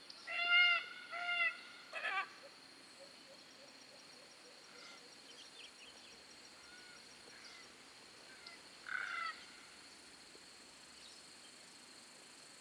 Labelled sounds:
Red-tailed Black Cockatoo (Calyptorhynchus banksii)
- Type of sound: call